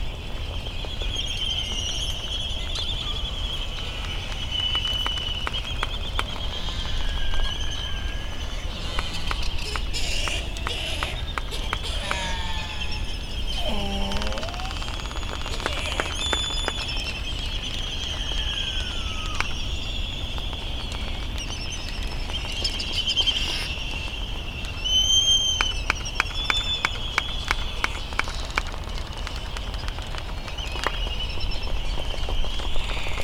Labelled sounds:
Laysan Albatross (Phoebastria immutabilis)